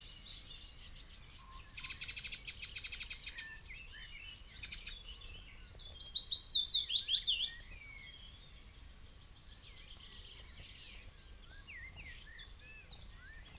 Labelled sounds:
Willow Warbler (Phylloscopus trochilus)
- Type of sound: song
- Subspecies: trochilus
- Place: Ryedale District, (near West Lutton), North Yorkshire, England, United Kingdom
- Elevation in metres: 100
- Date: 2020-04-12 05:37